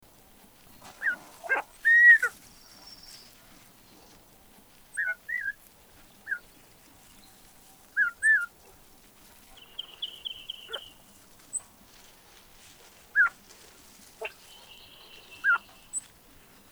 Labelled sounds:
Gunnison Grouse (Centrocercus minimus)
- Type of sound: call
- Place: Gold Basin Creek, Gunnison Co., Colorado, United States
- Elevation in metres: 2600
- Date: 2012-07-05 06:50
- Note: calls from at least two of four chicks (the high-pitched whistle calls) and an adult female (the low clucking calls) in a grassy area along a small creek with a few willows, surrounded by sage-covered slopes. The chicks were about half the size of the adult